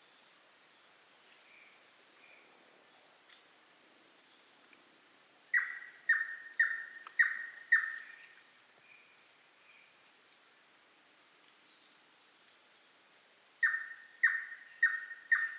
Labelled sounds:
Greater Racket-tailed Drongo (Dicrurus paradiseus)
- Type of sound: call